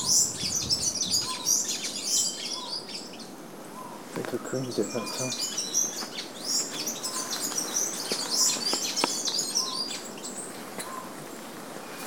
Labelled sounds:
Yellow-green Brushfinch (Atlapetes luteoviridis)
- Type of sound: song